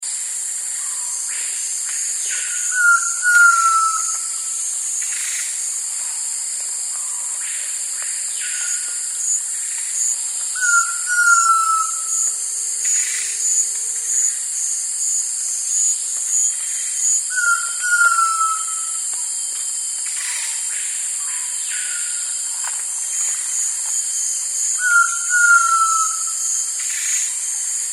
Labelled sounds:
Ochre-striped Antpitta (Grallaria dignissima)
- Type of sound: song
- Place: Providencia Trail, Parque Nacional Yasuni, Orellana, Ecuador
- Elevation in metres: 250
- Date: 2012-02-09 11:30
- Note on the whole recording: Response to whistled imitation and playback from an unseen bird in thick understory of terra firme forest by a treefall with thick fern growth